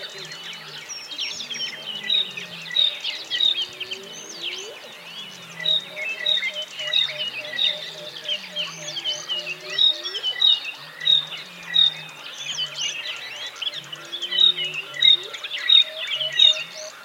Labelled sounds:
Barred Wren-Warbler (Calamonastes fasciolatus)
- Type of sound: call
- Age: adult
- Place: City of Matlosana, Southern DC, North West, South Africa
- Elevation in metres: 1400
- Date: 2020-11-07 06:30
- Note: Calling from thorn tree